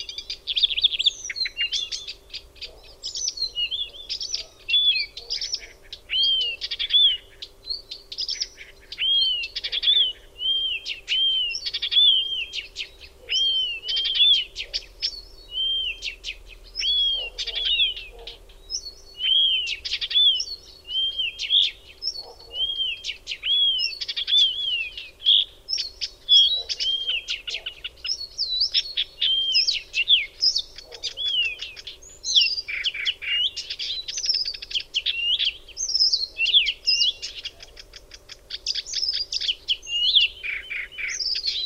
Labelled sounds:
Blyth's Reed Warbler (Acrocephalus dumetorum)